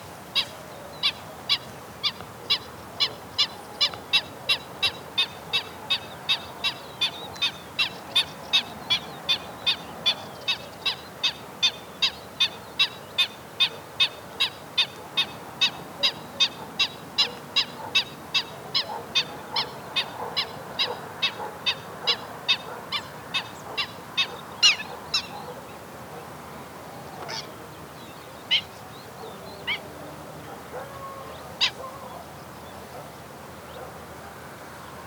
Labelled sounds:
Black-winged Stilt (Himantopus himantopus)
- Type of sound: alarm call, call
- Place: Cabanas de Tavira (near Cabanas), Tavira, Faro, Portugal
- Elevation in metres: 0
- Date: 2019-05-28 20:24